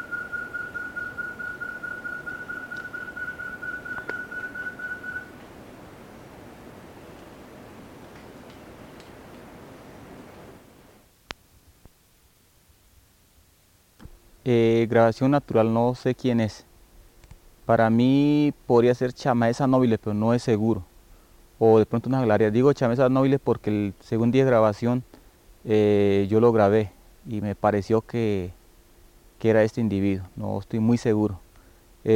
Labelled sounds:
Schwartz's Antthrush (Chamaeza turdina)
- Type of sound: song